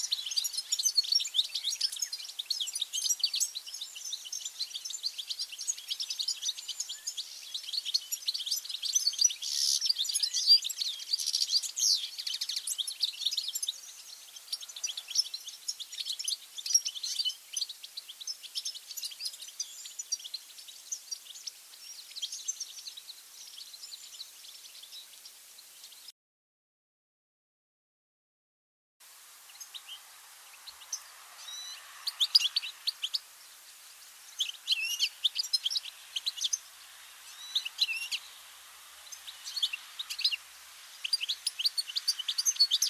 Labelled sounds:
European Goldfinch (Carduelis carduelis)